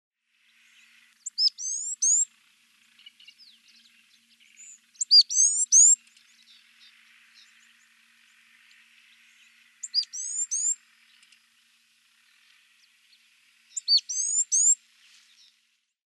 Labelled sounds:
Red-cheeked Cordon-bleu (Uraeginthus bengalus)
- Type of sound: call
- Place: West of Negele, Ethiopia
- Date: 2015-12-13 18:00